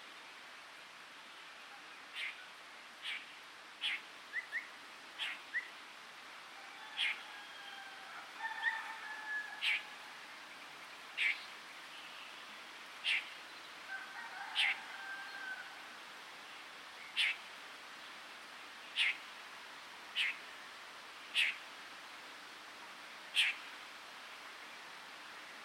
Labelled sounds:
Southern Marquesan Reed Warbler (Acrocephalus mendanae)